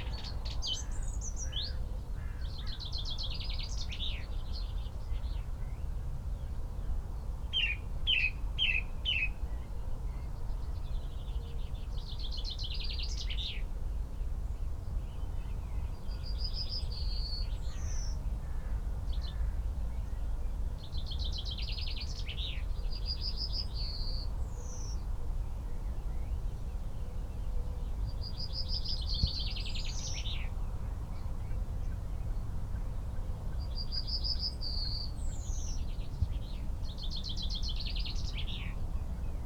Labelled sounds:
Yellowhammer (Emberiza citrinella)